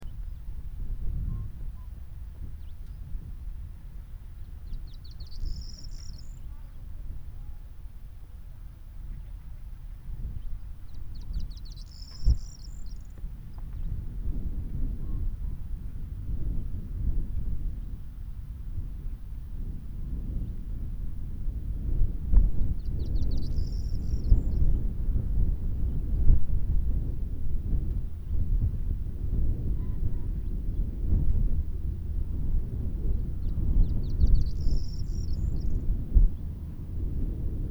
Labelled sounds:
Corn Bunting (Emberiza calandra)
- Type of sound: song
- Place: Comacchio, Provincia di Ferrara, Emilia-Romagna, Italy
- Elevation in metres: 0
- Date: 2019-03-31 09:55